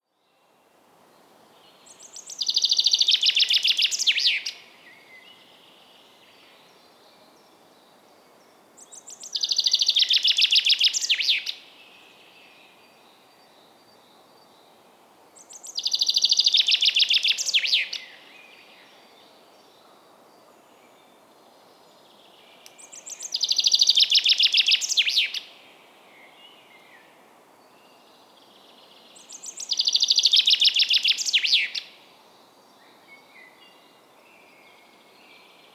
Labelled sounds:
Common Chaffinch (Fringilla coelebs)
- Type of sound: song
- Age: adult
- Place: Gmina Wyry (near Wyry), Powiat mikołowski, śląskie, Poland
- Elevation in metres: 260
- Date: 2024-04-08 19:05